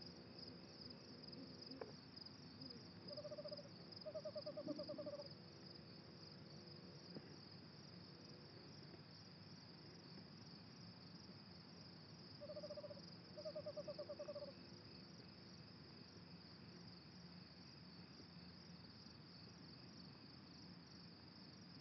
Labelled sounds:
Western Screech Owl (Megascops kennicottii)
- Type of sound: song